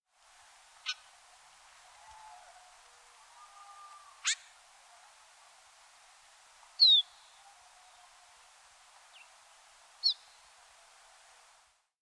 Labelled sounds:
Black Siskin (Spinus atratus)
- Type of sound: call
- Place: Junin Lake, Junín, Peru
- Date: 2008-08-01 10:00
- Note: ID certainty 100%. (Archiv. tape 535 side A track 94 seq. A)